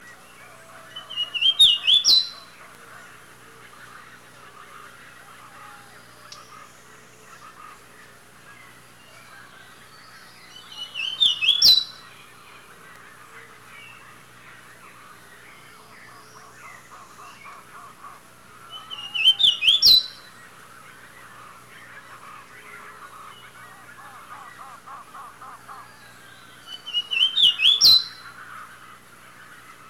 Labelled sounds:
Golden-crowned Warbler (Basileuterus culicivorus)
- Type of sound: song
- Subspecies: brasierii
- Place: Gomez Farias area, Tamaulipas, Mexico
- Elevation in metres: 100
- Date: 2000-06-05 08:00
- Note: ID certainty 100%. (Archiv. tape 104 side A track 16 seq. B)